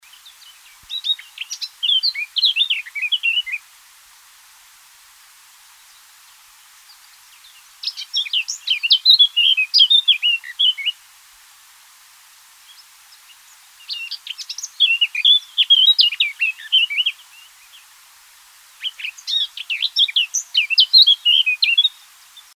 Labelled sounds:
Eurasian Blackcap (Sylvia atricapilla)
- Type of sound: song
- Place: Garmisch-Partenkirchen (near Murnau), Oberbayern, Bayern, Germany
- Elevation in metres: 600
- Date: 2017-05-23 08:00